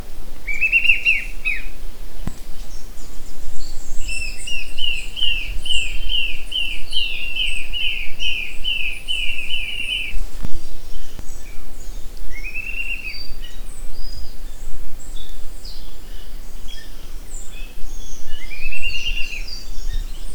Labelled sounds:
Sibilant Sirystes (Sirystes sibilator)
- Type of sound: song
- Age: adult
- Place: Taquaral de Goiás, Taquaral de Goiás, Goiás, Brazil
- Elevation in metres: 750
- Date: 2021-10-14 10:51